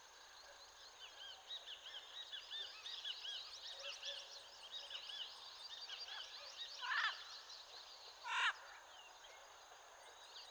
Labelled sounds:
Yellow-headed Amazon (Amazona oratrix)